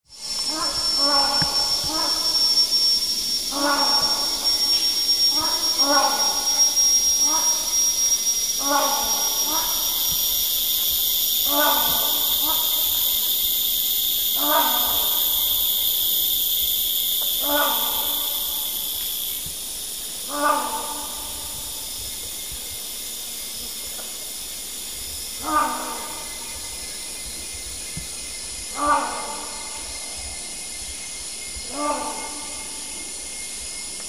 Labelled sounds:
Rhinoceros Hornbill (Buceros rhinoceros)
- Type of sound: call
- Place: Sungai Relau, Pahang, Malaysia
- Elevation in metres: 168
- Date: 2011-09-01 17:35